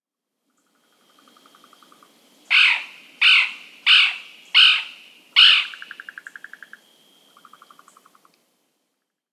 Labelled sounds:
Australian Owlet-nightjar (Aegotheles cristatus)
- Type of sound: call
- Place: Mutawintji National Park, New South Wales, Australia
- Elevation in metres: 220
- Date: 2016-09-07 23:30